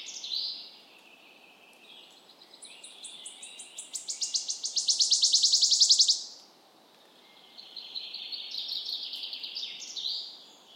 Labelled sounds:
Wood Warbler (Phylloscopus sibilatrix)
- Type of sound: song